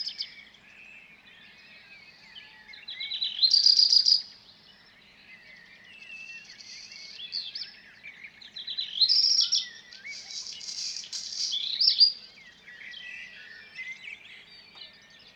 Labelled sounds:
Black Redstart (Phoenicurus ochruros)
- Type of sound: song